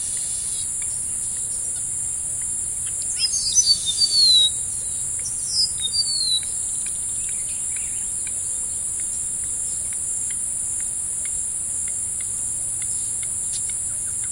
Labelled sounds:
Yellow-hooded Blackbird (Chrysomus icterocephalus)